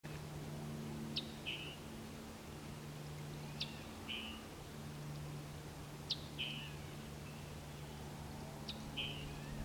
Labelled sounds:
Scarlet Tanager (Piranga olivacea)
- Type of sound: call
- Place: Monson Center, Hollis, Hillsborough County, New Hampshire, United States
- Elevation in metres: 170
- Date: 2018-05-18 16:00